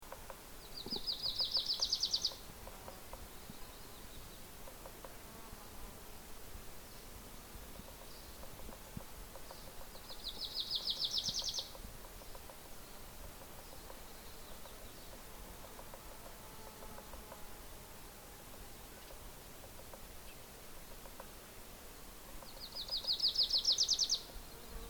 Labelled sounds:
Grace's Warbler (Setophaga graciae)
- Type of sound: song
- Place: Cibola National Forest (near Cedar Crest), Bernalillo County, New Mexico, United States
- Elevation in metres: 2200
- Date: 2017-04-18 08:54
- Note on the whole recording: Adult bird foraging high in Ponderosas on a steep hillside. Morning was crisp and clear with no wind. Recording was trimmed but not otherwise edited. Recorded on iPhone with Sennheiser MKE600 mic